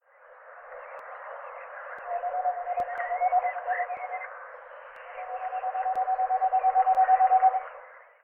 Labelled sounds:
Boreal Owl (Aegolius funereus)
- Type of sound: song
- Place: Chartreuse mountains, France
- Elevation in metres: 1350
- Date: 2012-05-10 21:00
- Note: soft song near the nest